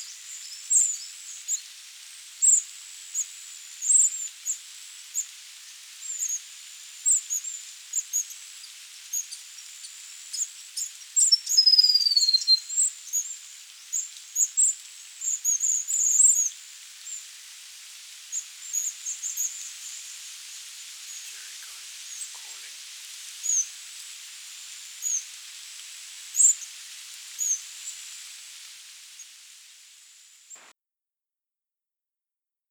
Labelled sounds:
Red-browed Finch (Neochmia temporalis)
- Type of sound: call